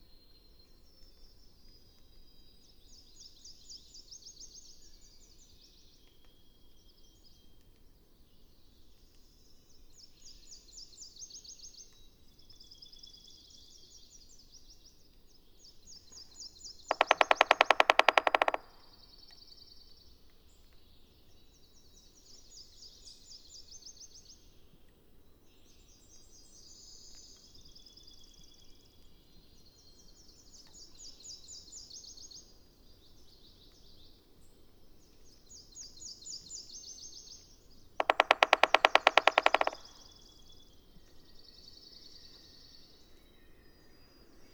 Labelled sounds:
American Three-toed Woodpecker (Picoides dorsalis)
- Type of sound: drumming